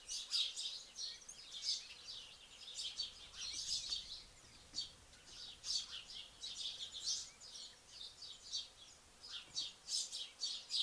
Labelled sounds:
House Sparrow (Passer domesticus)